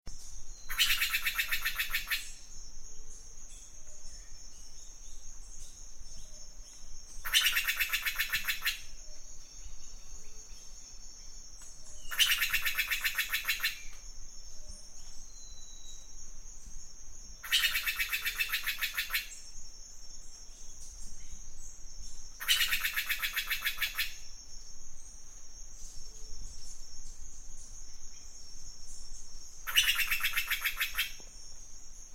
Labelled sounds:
Black-crowned Antpitta (Pittasoma michleri)
- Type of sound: call
- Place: Omar Torrijos N.P., El Cope, Cocle province, Panama
- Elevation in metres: 700
- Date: 2010-09-12 8:00
- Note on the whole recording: This very territorial bird scolded me from a close perch for several minutes